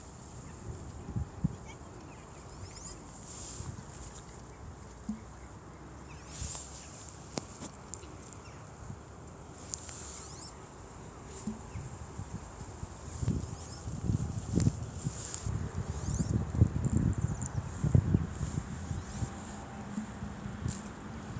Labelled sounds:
Wood Duck (Aix sponsa)
- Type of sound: call
- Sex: male
- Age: adult
- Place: Amelung (near Chorzów), Chorzów, Województwo Śląskie, Poland
- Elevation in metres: 280
- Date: 2024-01-30 11:00
- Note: voice from reedbeds where drake wood duck swam for rest